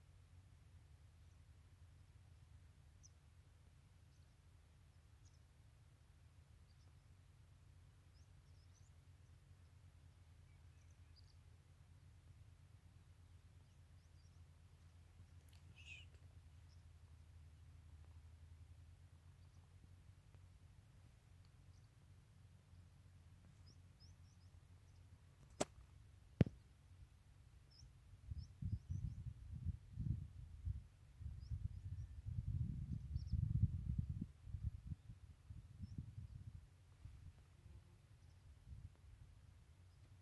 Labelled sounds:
Horned Lark (Eremophila alpestris)
- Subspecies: peregrina
- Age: adult
- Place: Toca, Boyacá, Colombia
- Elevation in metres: 2700
- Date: 2017-11-20 11:00